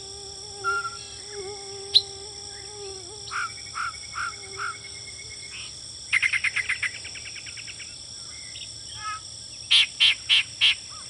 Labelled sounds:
Yellow-breasted Chat (Icteria virens)
- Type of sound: song